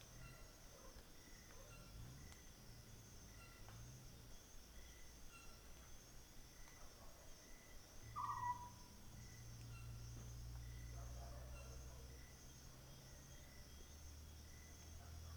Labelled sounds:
African Scops Owl (Otus senegalensis)
- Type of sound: song
- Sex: male
- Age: adult, uncertain
- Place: Abca's Creek Lodge, Bintang, Gambia
- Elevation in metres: 10
- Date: 2022-02-08 04:55